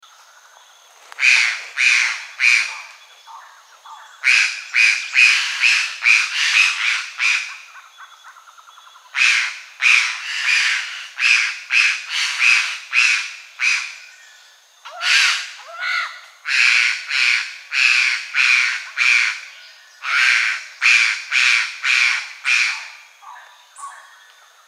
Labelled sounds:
White-throated Magpie-Jay (Calocitta formosa)
- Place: Santa Rosa National Park, Costa Rica
- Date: 2006-05-01